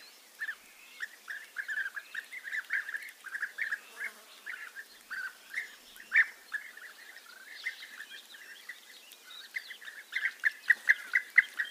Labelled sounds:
European Bee-eater (Merops apiaster)